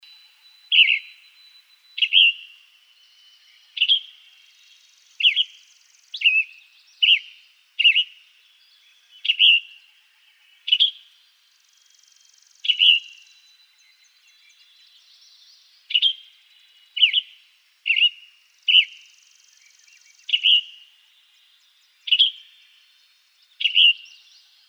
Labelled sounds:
Western Tanager (Piranga ludoviciana)
- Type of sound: song
- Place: Beaver Lake Recreation Site, Liard Highway Km 10, British Columbia, Canada
- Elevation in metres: 550
- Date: 2014-06-15 03:06
- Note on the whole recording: Individual No 2 recorded this morning, singing from canopy of boreal forest at first light